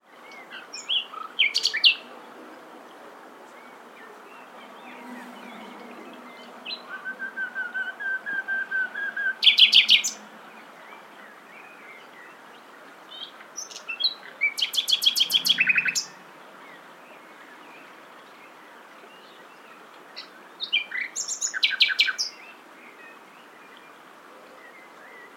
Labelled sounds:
Common Nightingale (Luscinia megarhynchos)
- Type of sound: song
- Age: adult
- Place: Głogów (near Ruszowice), głogowski, Województwo dolnośląskie, Poland
- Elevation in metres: 100
- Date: 2022-05-02 17:00
- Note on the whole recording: small regulated stream, bushes, such as: XC742808